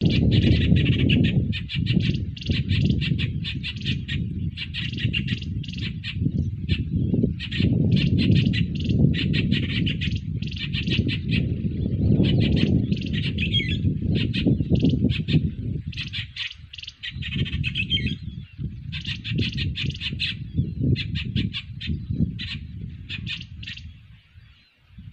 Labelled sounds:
Red-billed Buffalo Weaver (Bubalornis niger)
- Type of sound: call
- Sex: male
- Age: adult
- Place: Mandegee farm, Kenya
- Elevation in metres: 1500
- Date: 0202-12-22 12:27
- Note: winding cisticola heard in the start of a recording